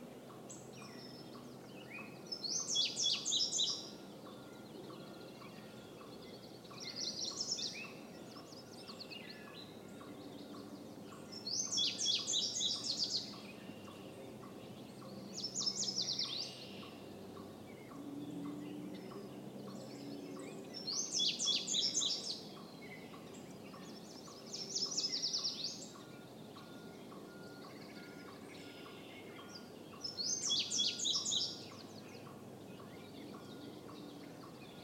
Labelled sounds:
Indigo Bunting (Passerina cyanea)
- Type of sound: song